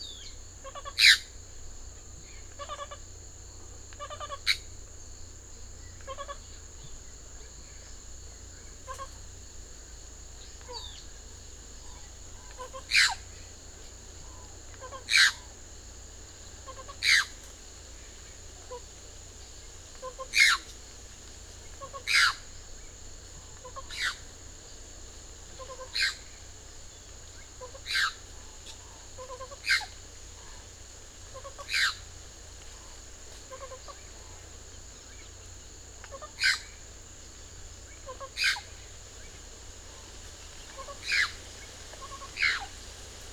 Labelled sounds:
White-throated Magpie-Jay (Calocitta formosa)
- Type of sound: call
- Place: Mapastepec, Chiapas, Mexico
- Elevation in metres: 20
- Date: 2018-12-20 11:30